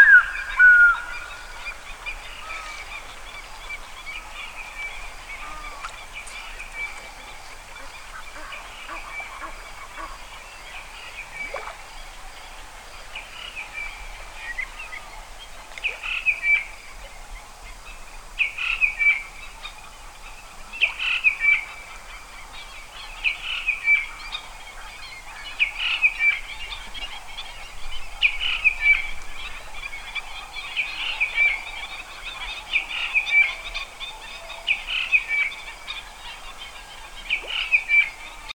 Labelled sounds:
Fork-tailed Drongo (Dicrurus adsimilis)
- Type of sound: song